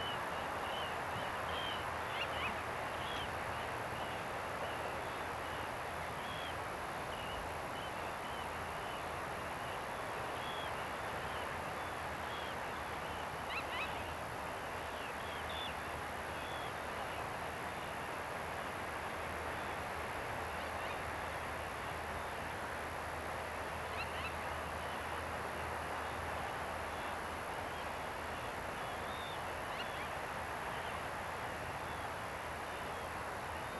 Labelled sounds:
Dunlin (Calidris alpina)